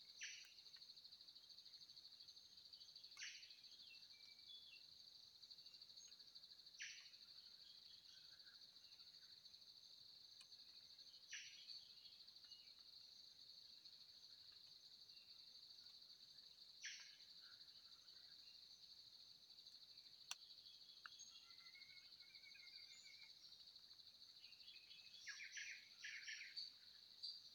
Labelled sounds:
Common Square-tailed Drongo (Dicrurus ludwigii)
- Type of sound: call